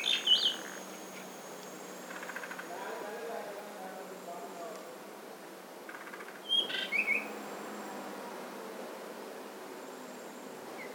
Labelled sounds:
Little Rock Thrush (Monticola rufocinereus)